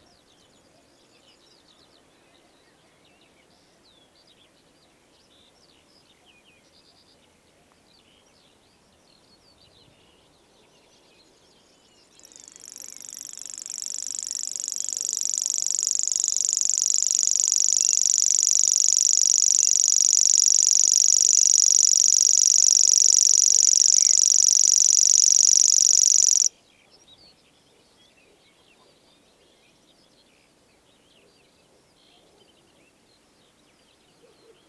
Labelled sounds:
Common Grasshopper Warbler (Locustella naevia)
- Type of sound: song